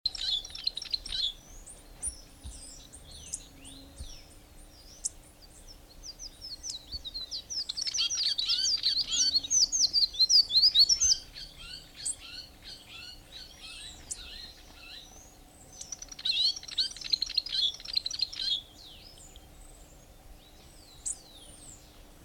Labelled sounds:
Scarlet-bellied Mountain Tanager (Anisognathus igniventris)
- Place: La Cristalina, Colombia
- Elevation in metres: 3100
- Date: 2002-02-22